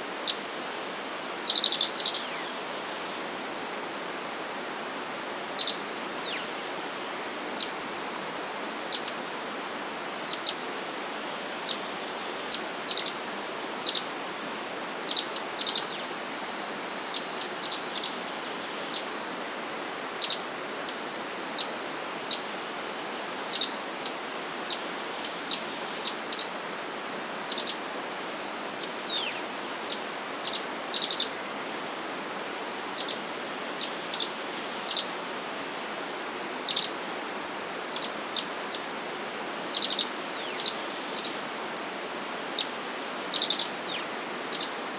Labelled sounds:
Spot-winged Antbird (Myrmelastes leucostigma)